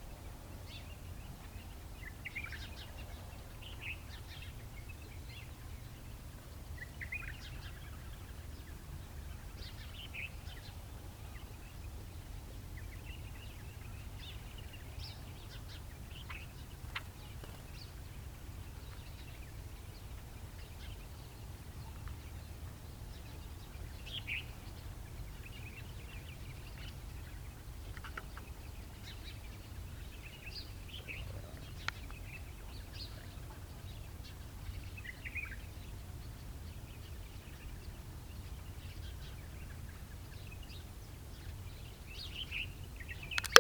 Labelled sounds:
White-spectacled Bulbul (Pycnonotus xanthopygos)
- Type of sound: call